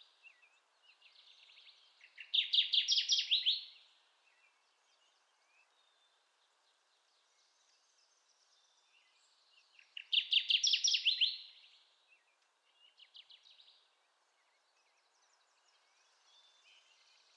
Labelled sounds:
Kirtland's Warbler (Setophaga kirtlandii)
- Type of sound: song